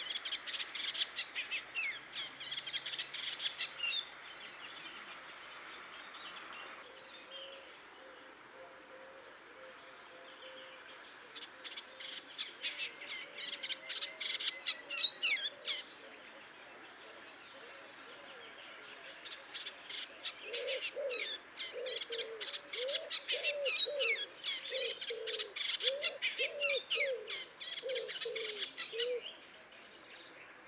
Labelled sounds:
Eastern Olivaceous Warbler (Iduna pallida)
- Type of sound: song